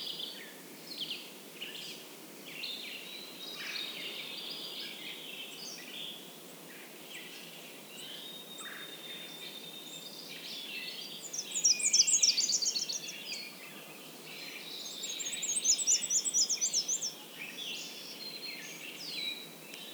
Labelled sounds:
Black-and-white Warbler (Mniotilta varia)